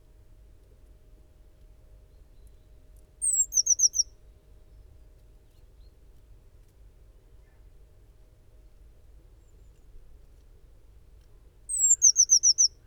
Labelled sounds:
Eurasian Blue Tit (Cyanistes caeruleus)